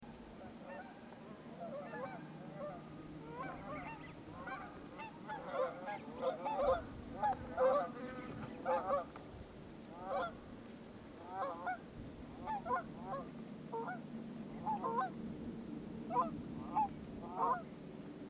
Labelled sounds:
Canada Goose (Branta canadensis)
- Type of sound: call
- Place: Revelstoke, Columbia-Shuswap, British Columbia, Canada
- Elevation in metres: 440
- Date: 2016-06-01 09:00